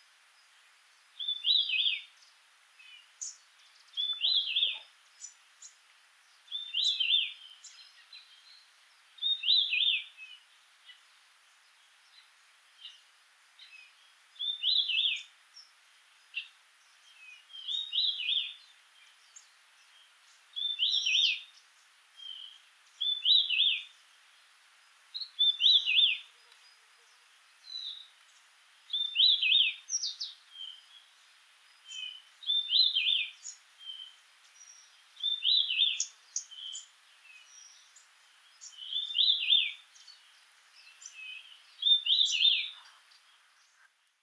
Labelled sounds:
Rusty-capped Fulvetta (Schoeniparus dubius)
- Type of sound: song